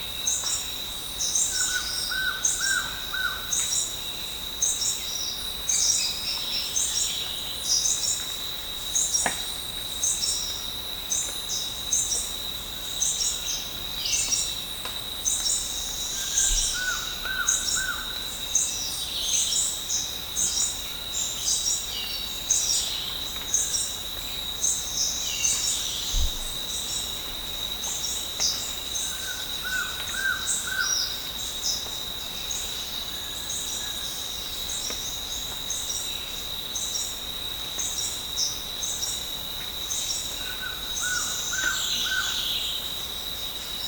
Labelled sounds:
Collared Trogon (Trogon collaris)
- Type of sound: song
- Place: Parque Regional Barbas-Bremen, Filandia, Quindio. Sector Bremen-La Popa, Colombia
- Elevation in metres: 1800
- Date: 2007-11-07 06:20